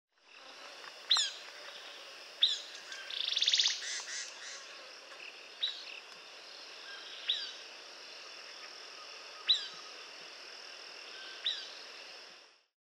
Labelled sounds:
Wailing Cisticola (Cisticola lais)
- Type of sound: call, song
- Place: Area around Manyenjere forest, Nyika NP, Zambia
- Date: 2017-12-10 08:30